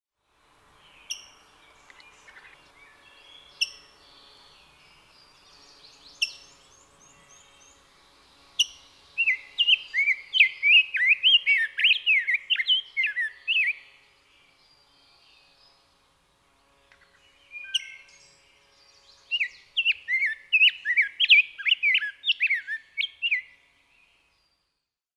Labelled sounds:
Rose-breasted Grosbeak (Pheucticus ludovicianus)
- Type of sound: call, song
- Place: Coberly Sods, Randolph Co., West Virginia, United States
- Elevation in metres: 860
- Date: 2010-05-02 7:45